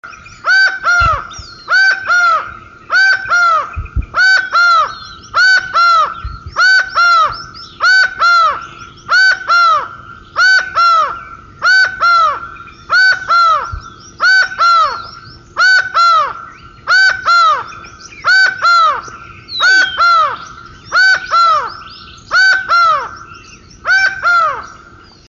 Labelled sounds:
Laughing Falcon (Herpetotheres cachinnans)
- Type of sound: song
- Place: Quebrada Frejolillo - Piura, Peru
- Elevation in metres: 600
- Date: 2007-01-12 8:30
- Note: after 9764 and before 9763